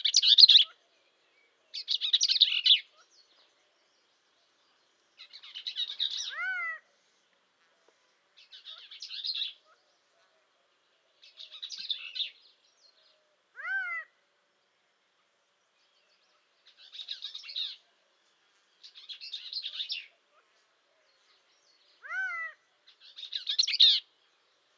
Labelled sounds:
Gambel's Quail (Callipepla gambelii)